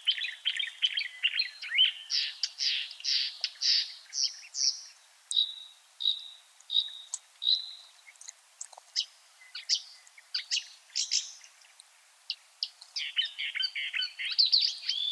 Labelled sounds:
Marsh Warbler (Acrocephalus palustris)
- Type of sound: song